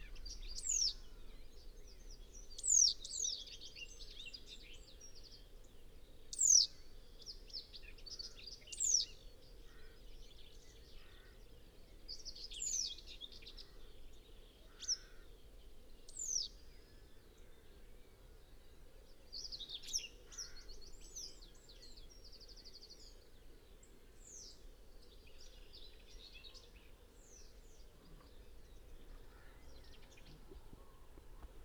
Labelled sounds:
Western Yellow Wagtail (Motacilla flava)
- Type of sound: call
- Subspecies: flavissima
- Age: adult
- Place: Ryedale District (near West Lutton), North Yorkshire, England, United Kingdom
- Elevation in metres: 80
- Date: 2022-05-12 05:55